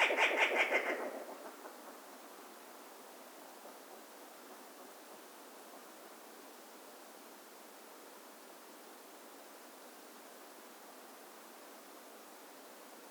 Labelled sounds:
Rufous-legged Owl (Strix rufipes)